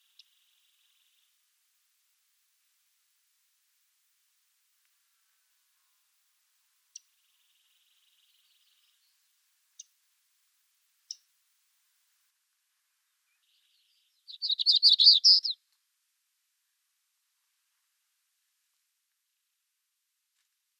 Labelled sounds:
Black-throated Grey Warbler (Setophaga nigrescens)